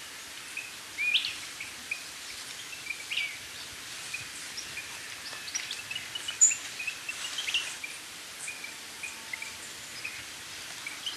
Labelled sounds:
Fire-eyed Diucon (Pyrope pyrope)